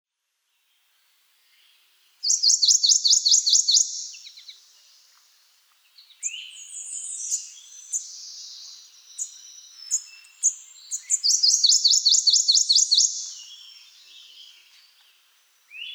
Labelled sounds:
Prothonotary Warbler (Protonotaria citrea)
- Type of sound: song
- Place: Parc écologique de l'Anse du Port, Nicolet, Nicolet-Yamaska, Québec, Canada
- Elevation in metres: 10
- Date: 2016-06-04 09:40